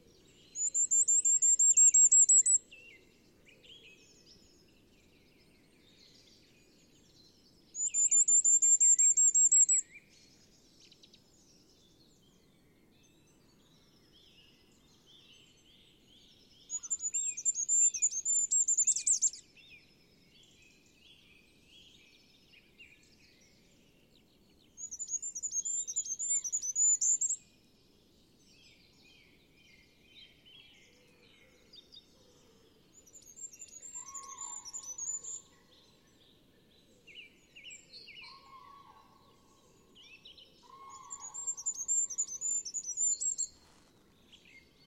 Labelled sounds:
Common Firecrest (Regulus ignicapilla)
- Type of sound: song
- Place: Horn, Nyköping Municipality, Södermanlands län, Sweden
- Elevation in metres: 20
- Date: 2020-04-19 07:18